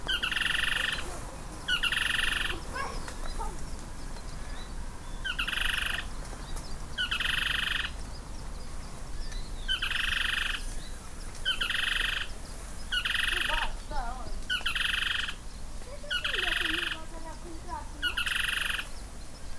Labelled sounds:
Tschudi's Tapaculo (Scytalopus acutirostris)
- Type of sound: song
- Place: Carpish Tunnel track, Huanuco, Peru
- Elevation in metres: 2700
- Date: 2013-06-23 07:30